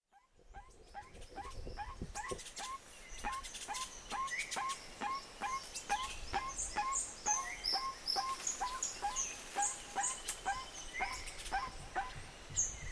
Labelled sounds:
Crested Guan (Penelope purpurascens)
- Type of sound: alarm call
- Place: Arenal Observatory Lodge, Fortuna, Costa Rica
- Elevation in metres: 750
- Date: 2015-07-16 08:00
- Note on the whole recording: Calling in response to White-lipped Coati in same tree before clambering away from coati but continuing to call. Bird in fruiting tree in lodge gardens. Called incessantly for approximately 4 minutes in all